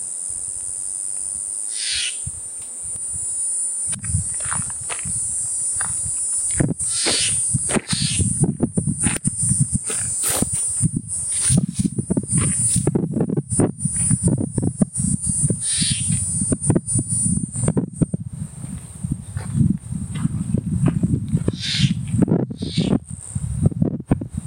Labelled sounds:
Steller's Jay (Cyanocitta stelleri)
- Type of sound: call
- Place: Fince de Santa Theresa del Mogoton, Nueva Segovia, Nicaragua
- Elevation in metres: 1500
- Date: 2021-01-11 11:00
- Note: Pine oak forest transition to broadleaf forest, alos caffee plantations recording not modiefied